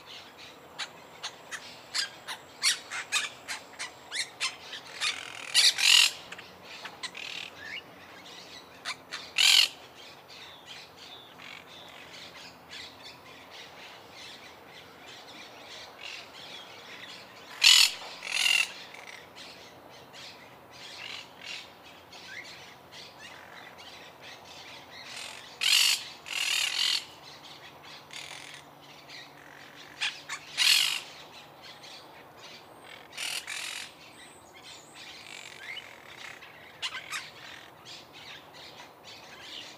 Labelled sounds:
Monk Parakeet (Myiopsitta monachus)
- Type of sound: call